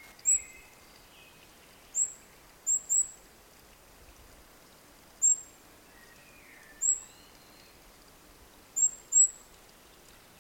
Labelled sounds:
Goldcrest (Regulus regulus)
- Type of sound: call